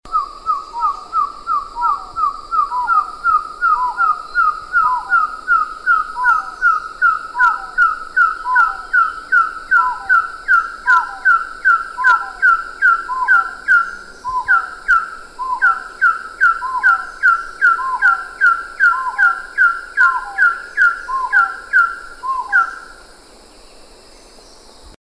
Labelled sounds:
Red-breasted Partridge (Arborophila hyperythra)
- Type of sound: song
- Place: Rafflesia Information Centre, Crocker Range, Sabah, Borneo, Malaysia
- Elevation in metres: 1400
- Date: 2008-06-29